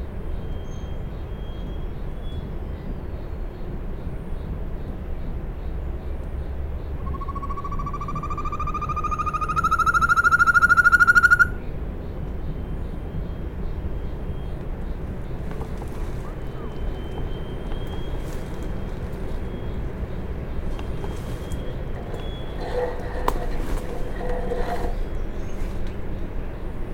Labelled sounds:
Rufous-tailed Antthrush (Chamaeza ruficauda)